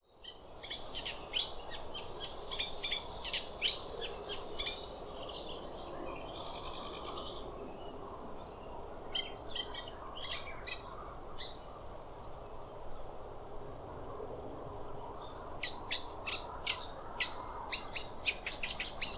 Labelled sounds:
Eurasian Reed Warbler (Acrocephalus scirpaceus)
- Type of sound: song
- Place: Obbola, Umeå, Västerbottens län, Sweden
- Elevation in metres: 10
- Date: 2022-06-17 15:00